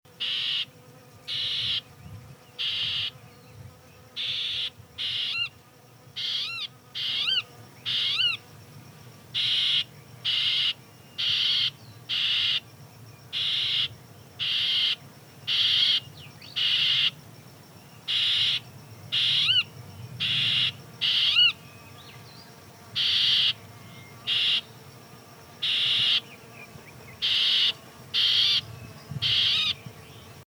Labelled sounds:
Chinese Grassbird (Graminicola striatus)
- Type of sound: call
- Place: Tai Mo Shan, Tsuen Wan District, New Territories, Hong Kong SAR, China
- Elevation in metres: 600
- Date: 2013-05-06 17:00
- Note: Calling in response to playback of this call (taped on site). Very responsive, coming in to sit atop stunted dense bamboo